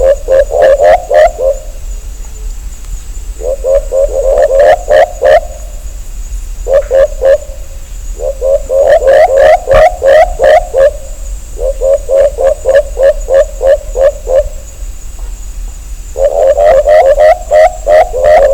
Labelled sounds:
Alor Boobook (Ninox plesseni)
- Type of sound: song